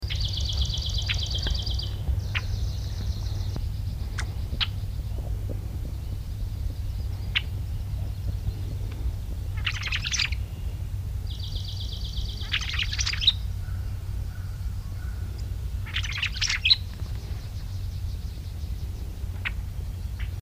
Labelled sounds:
Rusty Blackbird (Euphagus carolinus)
- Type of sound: call
- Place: Watts Flats Wildlife Management Area, Chautauqua County, New York, United States
- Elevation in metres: 438
- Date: 2015-05-02 09:30